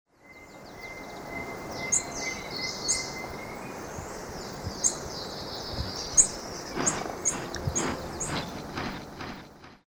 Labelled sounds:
Rufous-chested Tanager (Thlypopsis ornata)
- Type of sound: flight call
- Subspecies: media
- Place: Loja: Cajanuma, Ecuador
- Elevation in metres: 2650
- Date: 1997-11-19